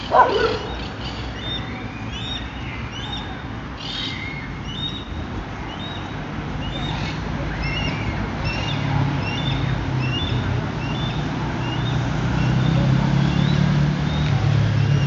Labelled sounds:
Harris's Hawk (Parabuteo unicinctus)
- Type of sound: call
- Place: PD355-Dublé Almeyda / Esq. Juan Moya Morales (near Ñuñoa), Santiago, Región Metropolitana, Chile
- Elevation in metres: 600
- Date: 2021-03-02 18:39
- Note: 2 birds on the top of the trees in the park